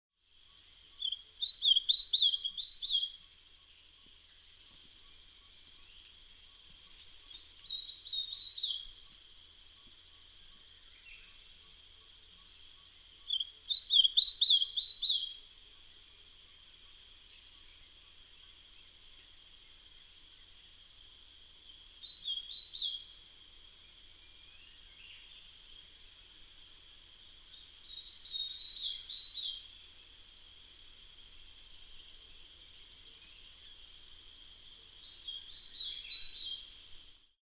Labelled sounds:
White-browed Crombec (Sylvietta leucophrys)
- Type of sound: song
- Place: Buhoma, Bwindi Impenetrable Forest, Uganda
- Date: 2022-06-27 07:00